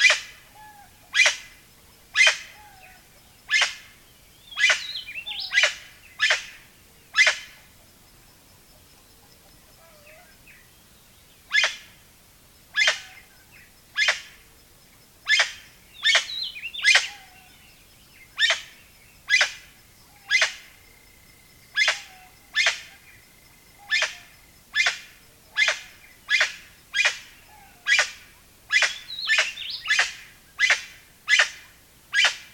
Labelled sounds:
Colombian Chachalaca (Ortalis columbiana)
- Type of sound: call